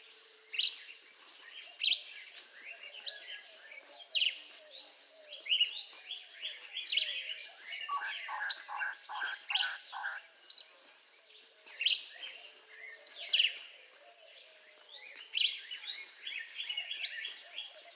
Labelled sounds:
Yellow-green Vireo (Vireo flavoviridis)
- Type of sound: song